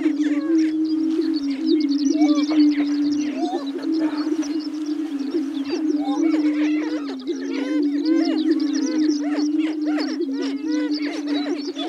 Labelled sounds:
Greater Prairie Chicken (Tympanuchus cupido)
- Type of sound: call